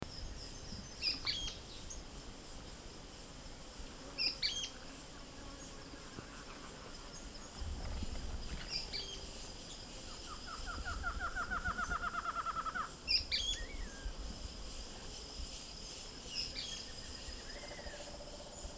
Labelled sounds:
Sooty-fronted Spinetail (Synallaxis frontalis)
- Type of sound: song
- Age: adult
- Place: Lapa Grande State Park, Montes Claros, Minas Gerais, Brazil
- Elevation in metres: 850
- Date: 2022-02-26 07:00